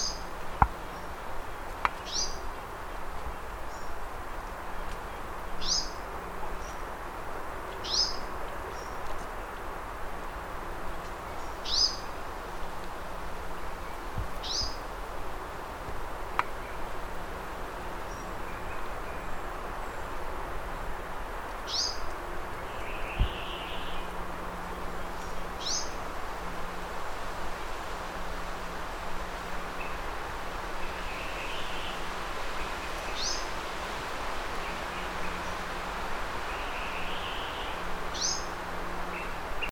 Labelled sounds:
Bewick's Wren (Thryomanes bewickii)
- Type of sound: call